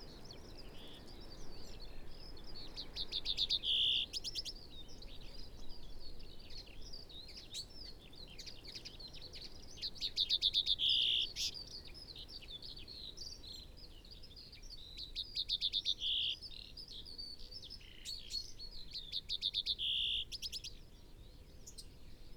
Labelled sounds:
Common Linnet (Linaria cannabina)
- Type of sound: song